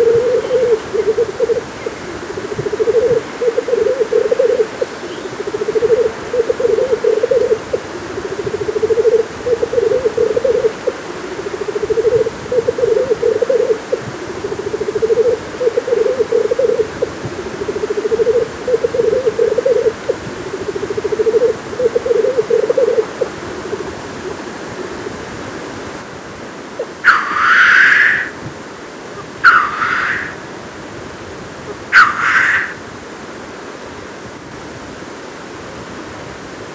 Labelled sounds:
Black Grouse (Lyrurus tetrix)